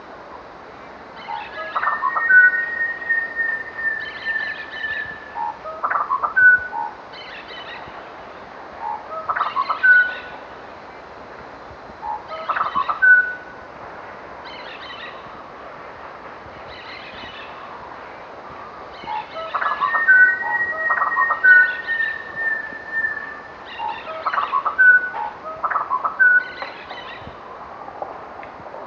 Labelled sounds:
Song Wren (Cyphorhinus phaeocephalus)
- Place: Parque Nacional Soberanía (near Las Cumbres), Colón, Provincia de Colón, Panama
- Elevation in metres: 60
- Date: 2021-09-04 11:00
- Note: Near the parking at the beginning of the Pipeline Road, just across the first bridge a distinct sounds of a Song Wren. Sitting low in the dense bushes, not seen. Singing uninterrupted for at least 10 minutes. In the background you can a group hear Orange-chinned Parakeets (?) and a Great Jacamar as well!